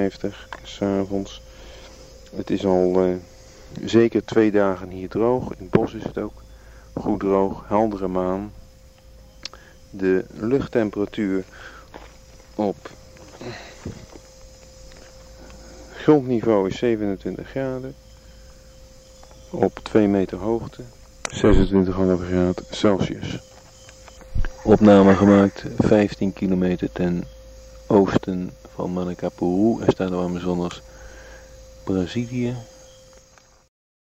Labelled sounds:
Boatman Frog (Trachycephalus resinifictrix)
- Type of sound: kilometer east of Manacapuru ?